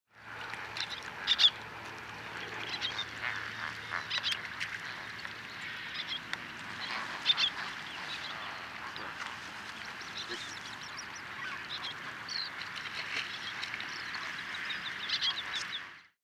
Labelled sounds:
Damara Tern (Sternula balaenarum)